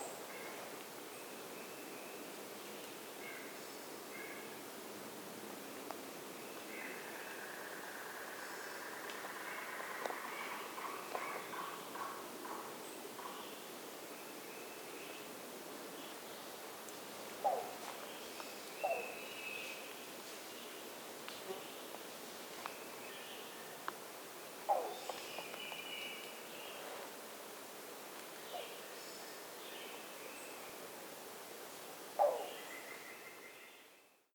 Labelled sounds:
Yellow-billed Cuckoo (Coccyzus americanus)
- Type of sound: song